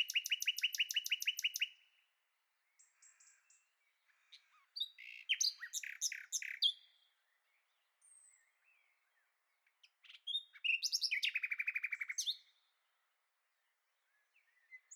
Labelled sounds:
Common Nightingale (Luscinia megarhynchos)
- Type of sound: song